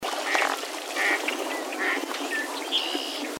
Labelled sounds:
Mottled Duck (Anas fulvigula)
- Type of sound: call
- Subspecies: maculosa
- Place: Talon Landing Rd, Cameron Parish, Louisiana, United States
- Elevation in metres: 3
- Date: 2009-01-11 17:35
- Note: Take-off calls of pair